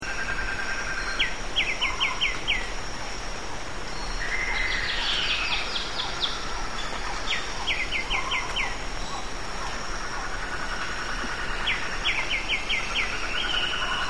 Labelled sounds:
White-winged Becard (Pachyramphus polychopterus)
- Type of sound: call
- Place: Andrew's Camp, Noel Kempff Mercado NP, Santa Cruz, Bolivia
- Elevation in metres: 200
- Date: 1994-03-06 7:30